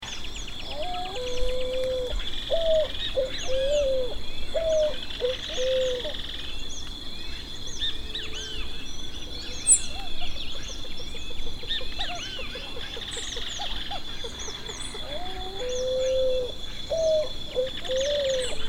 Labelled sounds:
Picazuro Pigeon (Patagioenas picazuro)
- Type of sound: song
- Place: Reserva Ecológica de Guapi Açu (REGUA), RJ, Brazil
- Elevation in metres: 30
- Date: 2014-09-11 05:56
- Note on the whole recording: Bird singing several strophes of typical song near "sweet spot" at Yellow/Brown trail junction near main wetland pond. Signal amplified several dB